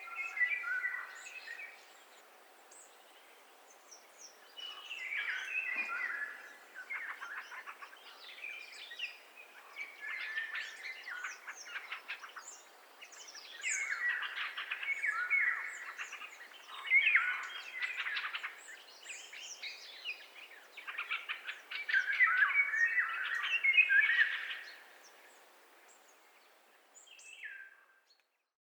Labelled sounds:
Eurasian Golden Oriole (Oriolus oriolus)